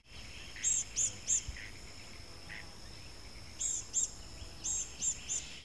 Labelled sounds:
Blue-grey Gnatcatcher (Polioptila caerulea)
- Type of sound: song
- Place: Lake Wales Ridge State Forest, Polk Co., Florida, United States
- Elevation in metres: 30
- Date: 2016-05-01 07:40
- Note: Singing from a short oak in Florida scrub habitat